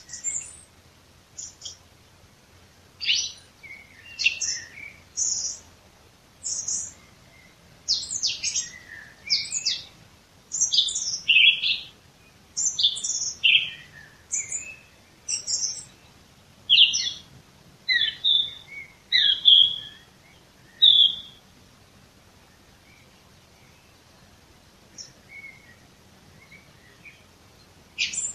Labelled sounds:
Song Thrush (Turdus philomelos)